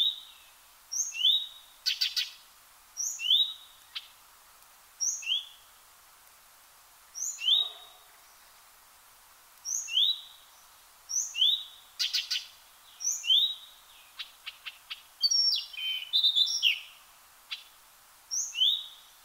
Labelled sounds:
Blyth's Reed Warbler (Acrocephalus dumetorum)